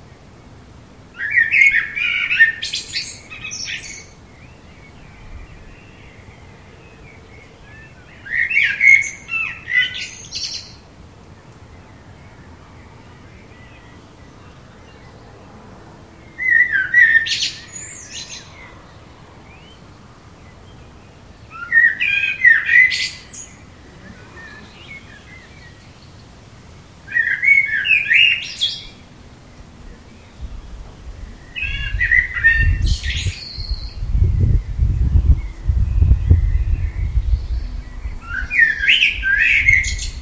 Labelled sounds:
Common Blackbird (Turdus merula)
- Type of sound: song